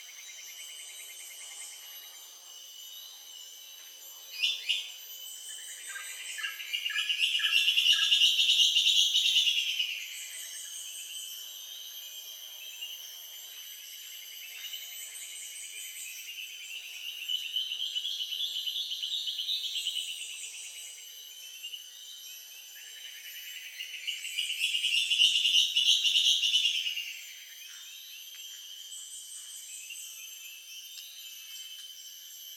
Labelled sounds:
Malaysian Hawk-Cuckoo (Hierococcyx fugax)
- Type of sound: song